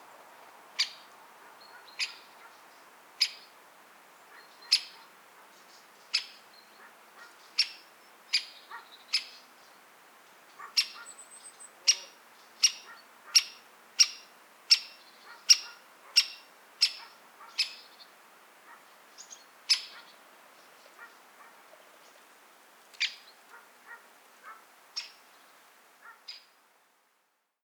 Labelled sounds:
Great Spotted Woodpecker (Dendrocopos major)
- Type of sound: call